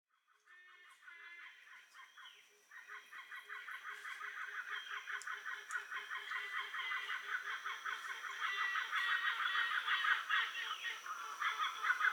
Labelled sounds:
Yellow-casqued Hornbill (Ceratogymna elata)
- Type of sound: call, song
- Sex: female, male
- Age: adult, juvenile
- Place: Tiwai Island Wildlife Sanctuary, Sierra Leone
- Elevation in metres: 130
- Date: 2023-02-06 09:05
- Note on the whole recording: at least 5-6 birds at the recording site